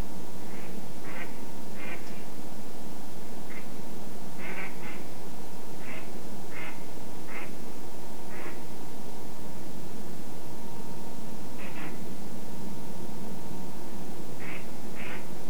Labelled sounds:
Mallard (Anas platyrhynchos)
- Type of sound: nocturnal flight call